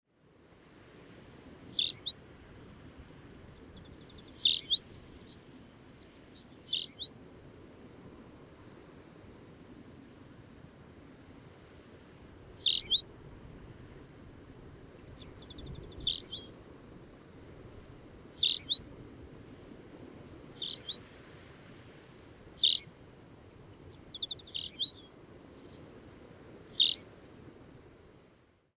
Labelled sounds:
Tawny Pipit (Anthus campestris)
- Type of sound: song
- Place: Ystad Municipality, Skåne län, Sweden
- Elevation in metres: 0
- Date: 2019-06-09 09:00